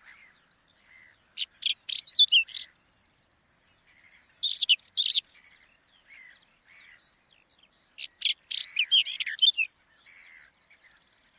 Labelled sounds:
Whinchat (Saxicola rubetra)